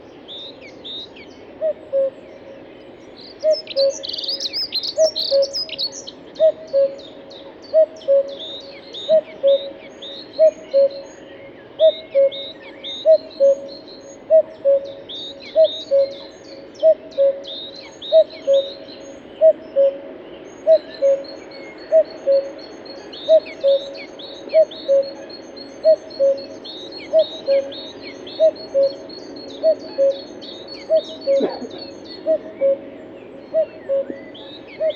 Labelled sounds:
Common Cuckoo (Cuculus canorus)
- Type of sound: song
- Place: Les Bréviaires, Yvelines, Île-de-France, France
- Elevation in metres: 170
- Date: 2018-04-28 07:00